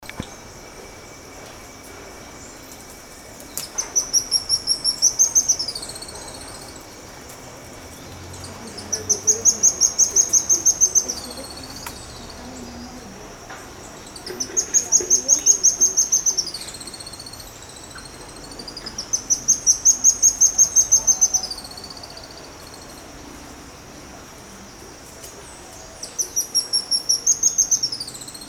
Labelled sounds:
Ash-browed Spinetail (Cranioleuca curtata)
- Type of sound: song
- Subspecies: curtata
- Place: Fusagasugá, Cundinamarca, Colombia
- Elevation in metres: 1500
- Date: 2018-08-25 16:30